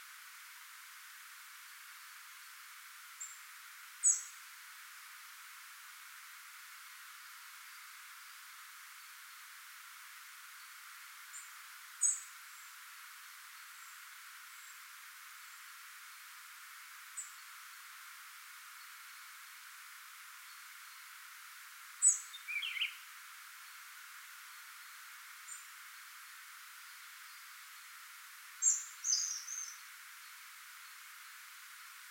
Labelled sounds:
European Robin (Erithacus rubecula)
- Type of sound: call